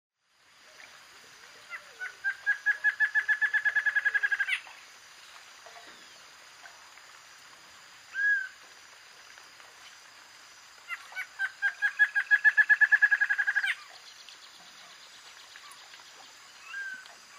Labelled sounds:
Chestnut-backed Antshrike (Thamnophilus palliatus)
- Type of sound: call, song
- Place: Caño La Rompida, Vichada, Colombia
- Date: 2021-11-21 16:30